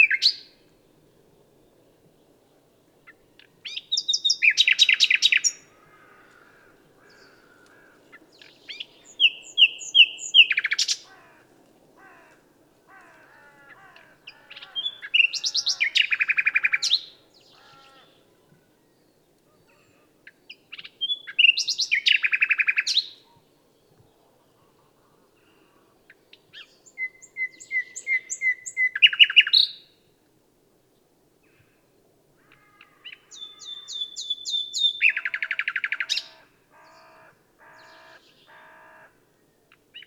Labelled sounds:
Common Nightingale (Luscinia megarhynchos)
- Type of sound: song